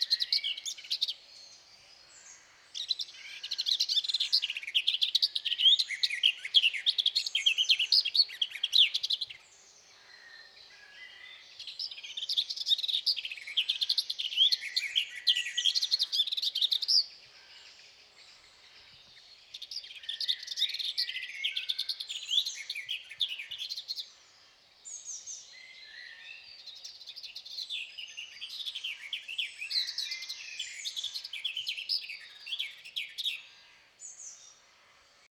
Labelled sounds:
Garden Warbler (Sylvia borin)